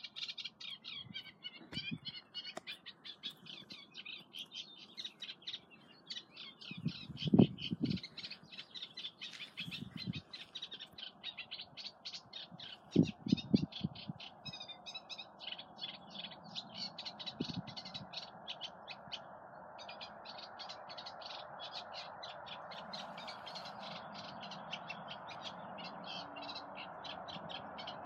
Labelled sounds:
Eurasian Reed Warbler (Acrocephalus scirpaceus)
- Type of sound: song